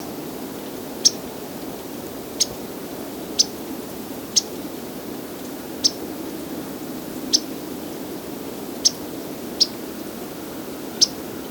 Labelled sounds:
Audubon's Warbler (Setophaga auduboni)
- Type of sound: song
- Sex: female
- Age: adult
- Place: Finisterra, Pima County, Arizona, United States
- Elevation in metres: 950
- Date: 2023-12-18 09:00
- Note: Trimmed, normalized, with some HP filtering (below 250 Hz) for road noise. Calling from a mesquite tree above a mesquite/hackberry thicket. Suburban setting